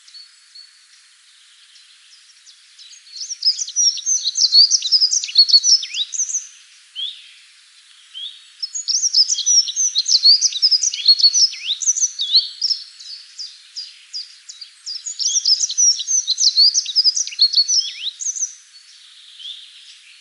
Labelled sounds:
Dunnock (Prunella modularis)
- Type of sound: song